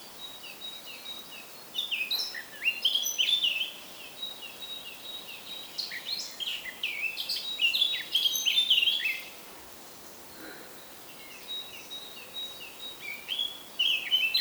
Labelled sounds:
Eurasian Blackcap (Sylvia atricapilla)